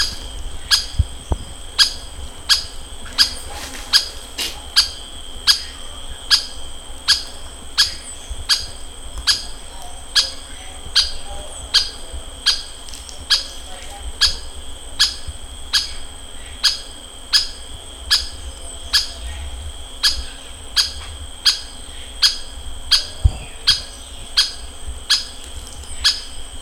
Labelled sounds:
Streaked Flycatcher (Myiodynastes maculatus)
- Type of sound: call
- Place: Amajari, Roraima, Brazil
- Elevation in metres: 950
- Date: 2018-01-29 07:30